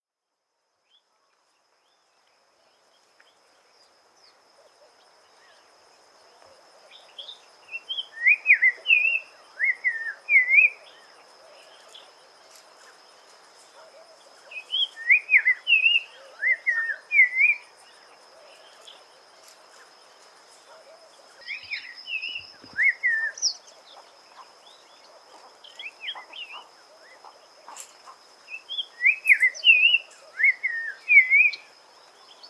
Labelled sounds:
Black-crowned Tchagra (Tchagra senegalus)
- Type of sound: song
- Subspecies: senegalus
- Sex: male
- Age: adult
- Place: Kartong, Kombo South, West Coast Region, Gambia
- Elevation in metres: 0
- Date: 2021-11-29 12:50